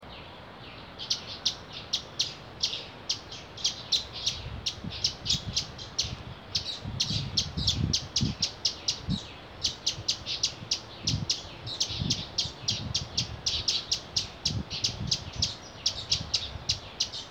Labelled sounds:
Singing Cisticola (Cisticola cantans)
- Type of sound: alarm call
- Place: National Museums of Kenya, Nairobi, Kenya
- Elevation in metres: 1700
- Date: 2020-03-12 16:30